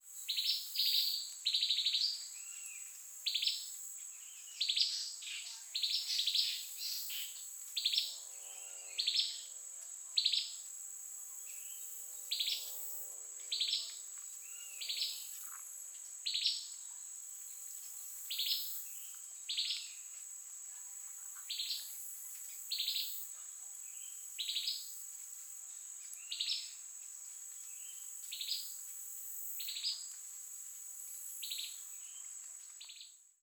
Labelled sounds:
Dark-necked Tailorbird (Orthotomus atrogularis)
- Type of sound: subsong
- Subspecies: atrogularis
- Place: Central Catchment Nature Reserve, Singapore
- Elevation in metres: 50
- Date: 2023-02-12 09:00